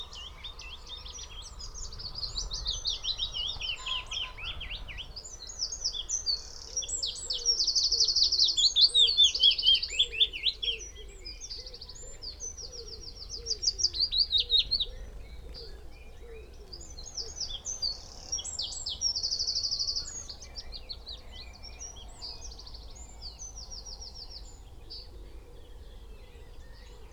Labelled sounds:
Willow Warbler (Phylloscopus trochilus)
- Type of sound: song
- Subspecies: trochilus
- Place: Ryedale District, (near West Lutton), North Yorkshire, England, United Kingdom
- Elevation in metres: 100
- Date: 2022-04-15 06:28